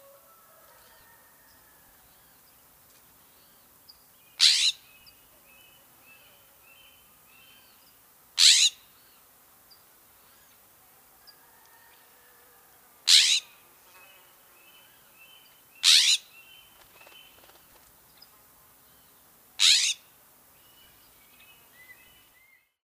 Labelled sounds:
California Scrub Jay (Aphelocoma californica)
- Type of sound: call